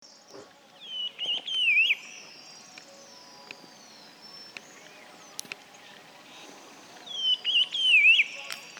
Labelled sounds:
Black-faced Laughingthrush (Trochalopteron affine)
- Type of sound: song
- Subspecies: bethelae
- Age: adult
- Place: Phadamchen, East Sikkim, Sikkim, India
- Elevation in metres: 3700
- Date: 2021-03-22 15:59